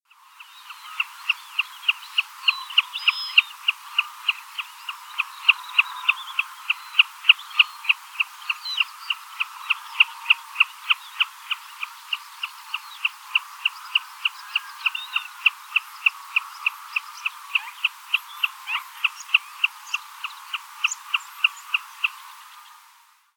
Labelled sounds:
Common Snipe (Gallinago gallinago)
- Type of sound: song
- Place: Fuhlensee, Dithmarschen, Schleswig-Holstein, Germany
- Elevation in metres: 0
- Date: 2011-04-23
- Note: above partly uncultivated pastures